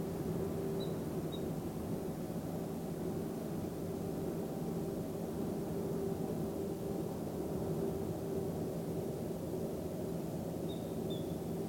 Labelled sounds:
Eurasian Coot (Fulica atra)
- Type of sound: flight call, nocturnal flight call
- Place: Münster, Münster, Nordrhein-Westfalen, Germany
- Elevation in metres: 60
- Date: 2020-03-26 00:54